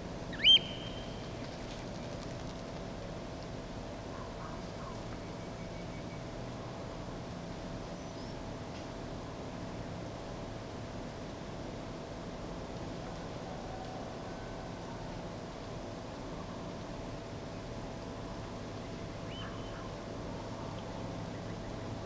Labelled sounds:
Eurasian Oystercatcher (Haematopus ostralegus)
- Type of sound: nocturnal flight call